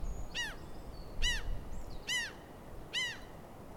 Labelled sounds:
Common Gull (Larus canus)
- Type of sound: call
- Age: adult
- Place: Kinloch, Isle of Rum, Scotland, United Kingdom
- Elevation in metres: 10
- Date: 2021-04-04 10:10